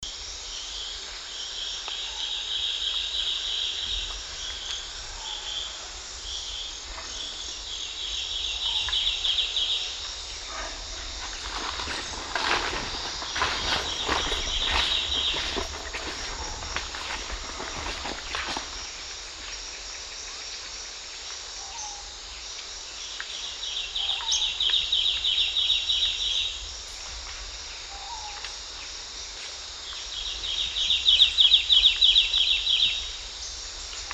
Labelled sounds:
Lemon-chested Greenlet (Hylophilus thoracicus)
- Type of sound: song
- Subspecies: griseiventris
- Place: Fredberg logging road, Sipaliwini, Suriname
- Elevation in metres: 90
- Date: 2019-07-28 09:55